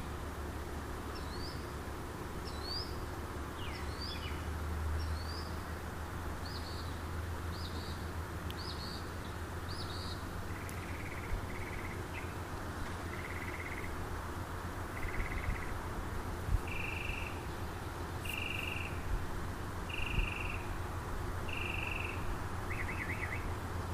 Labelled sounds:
Northern Mockingbird (Mimus polyglottos)
- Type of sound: song